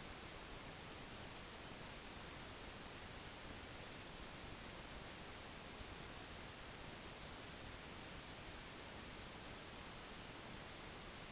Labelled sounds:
Long-eared Owl (Asio otus)
- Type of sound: Harsh call